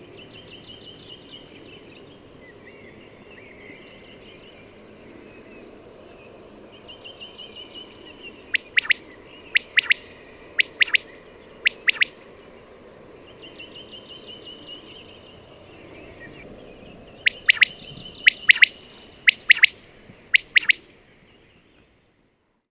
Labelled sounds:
Common Quail (Coturnix coturnix)
- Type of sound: song